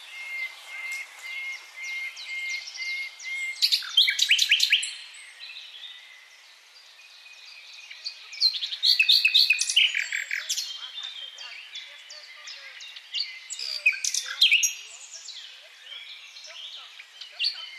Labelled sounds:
Common Nightingale (Luscinia megarhynchos)
- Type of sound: song